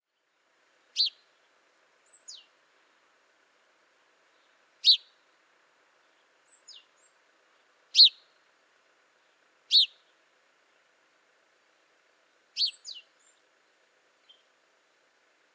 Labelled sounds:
House Sparrow (Passer domesticus)
- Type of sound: call
- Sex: female
- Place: Tartu, Tartu linn, Tartu maakond, Estonia
- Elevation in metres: 70
- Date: 2022-04-03 08:30